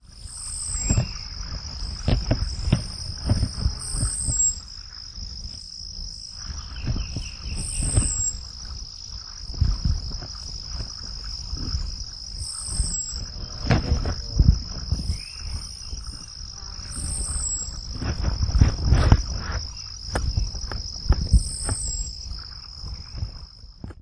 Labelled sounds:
Long-tailed Bush Warbler (Locustella caudata)
- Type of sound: song
- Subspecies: unicolor
- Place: Mount Apo, Davao City, Davao del Sur, Davao Region, Philippines
- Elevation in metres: 1200
- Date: 2014-03-04 07:30